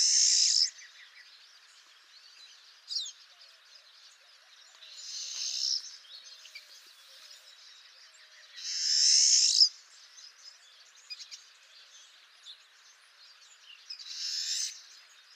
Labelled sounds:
Pine Siskin (Spinus pinus)